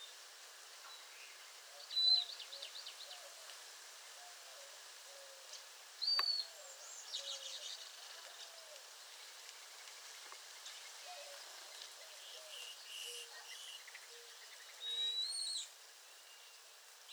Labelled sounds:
Northern Beardless Tyrannulet (Camptostoma imberbe)